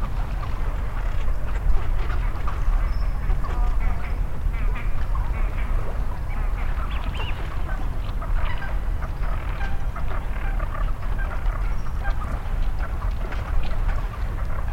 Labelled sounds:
Tufted Duck (Aythya fuligula)
- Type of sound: call